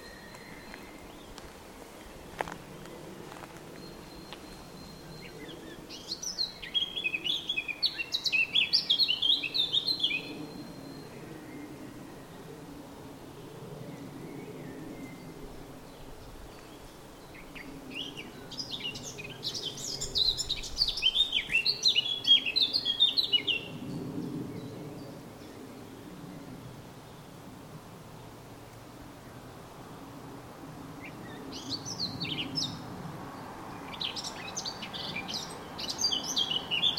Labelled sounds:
Eurasian Blackcap (Sylvia atricapilla)